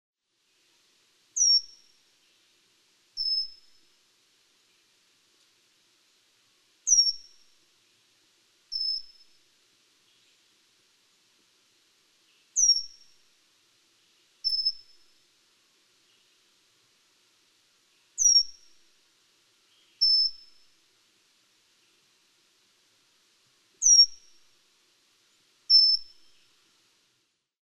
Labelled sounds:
Pygmy Cupwing (Pnoepyga pusilla)
- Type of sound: song
- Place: Eagle Nest, Lama camp area, Arrunachal Pradesh, India
- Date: 2018-03-29 18:00